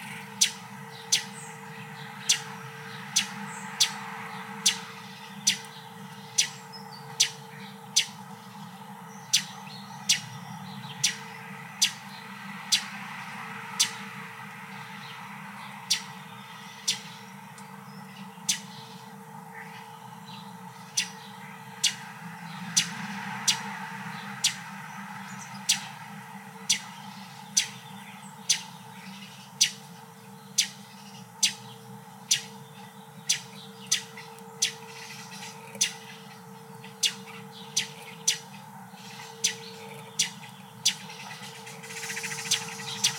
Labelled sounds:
Eurasian Tree Sparrow (Passer montanus)